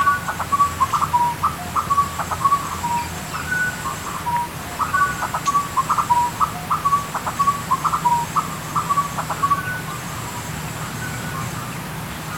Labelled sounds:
Song Wren (Cyphorhinus phaeocephalus)
- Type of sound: song